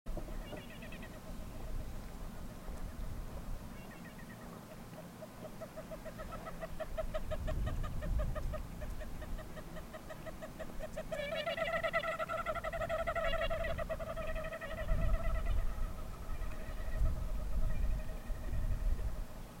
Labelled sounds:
Lesser Nighthawk (Chordeiles acutipennis)
- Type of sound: flight call
- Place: South Mountain - Desert Classic Trail, Maricopa County, Arizona, United States
- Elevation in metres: 420
- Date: 2014-06-22 19:47